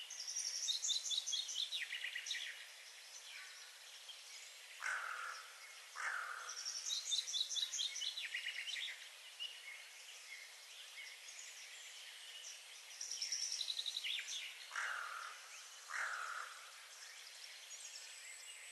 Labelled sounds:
Greater Spotted Eagle (Clanga clanga)
- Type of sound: call